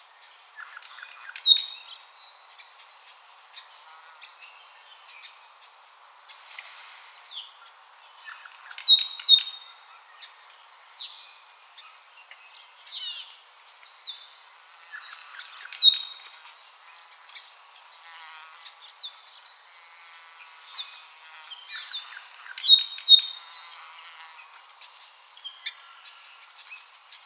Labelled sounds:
Apapane (Himatione sanguinea)
- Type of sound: call, subsong
- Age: adult
- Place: Maui (near Kula), Maui County, Hawaii, United States
- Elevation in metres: 2100
- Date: 2019-10-10 17:37